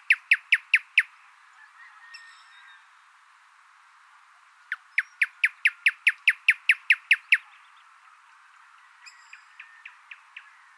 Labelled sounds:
Elegant Crescentchest (Melanopareia elegans)
- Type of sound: song